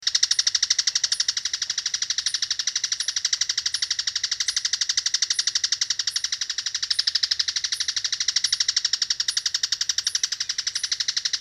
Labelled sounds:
Flammulated Treehunter (Thripadectes flammulatus)
- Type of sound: call
- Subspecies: flammulatus
- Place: Bellavista, Pichincha, Ecuador
- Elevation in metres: 2200
- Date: 2010-07-19 07:00